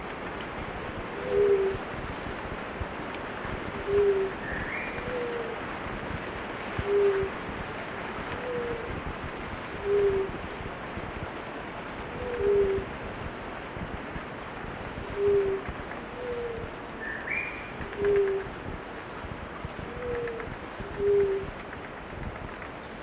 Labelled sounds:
Lined Quail-Dove (Zentrygon linearis)
- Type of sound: song
- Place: Macarao NP, SW entrance, Miranda, Venezuela
- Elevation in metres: 1400
- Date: 1996-06-29 07:30
- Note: ID certainty 90%. (Archiv. tape 45 side A track 5 seq. A)